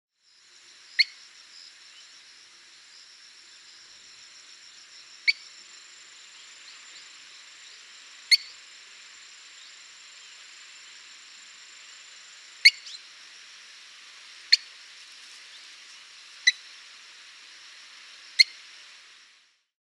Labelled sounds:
White-breasted Waterhen (Amaurornis phoenicurus)
- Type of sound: call
- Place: Ishigaki-jima, central region, Japan
- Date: 2015-05-26 13:30